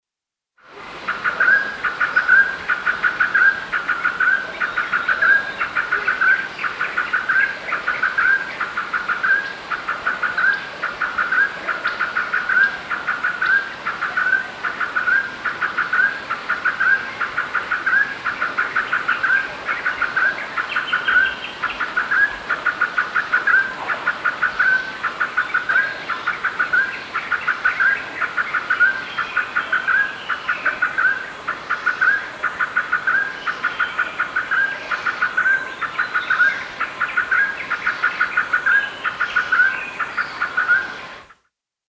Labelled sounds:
Little Greenbul (Eurillas virens)
- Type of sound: call, song
- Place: Kakamega Forest Reserve, Kenya
- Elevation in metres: 1600
- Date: 1990-11-26 09:45